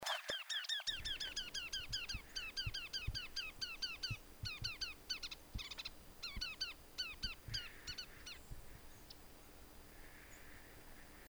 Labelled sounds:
Rufous-crowned Sparrow (Aimophila ruficeps)
- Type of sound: call
- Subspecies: scottii
- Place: Silver Creek, Cave Creek Canyon, Cochise County, Arizona, United States
- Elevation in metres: 1500
- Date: 2010-10-26 07:49